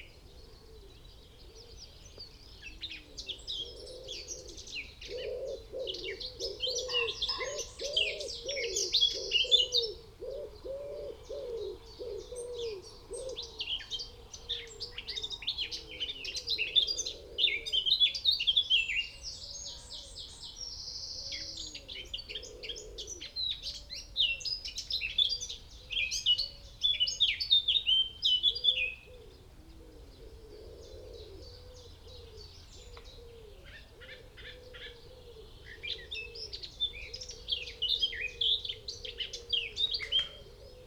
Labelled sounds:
Eurasian Blackcap (Sylvia atricapilla)
- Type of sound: song